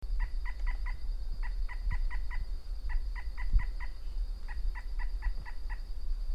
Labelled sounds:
Blackish Tapaculo (Scytalopus latrans)
- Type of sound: song
- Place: Molleturo, Azuay, Ecuador
- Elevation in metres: 2200
- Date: 2006-10-24 10:30